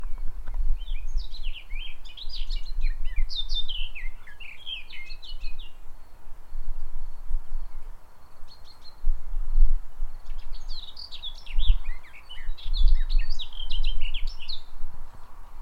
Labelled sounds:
Garden Warbler (Sylvia borin)
- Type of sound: song
- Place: Bleistätter Moor, Feldkirchen, Kärnten, Austria
- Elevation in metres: 500
- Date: 2021-05-13 17:30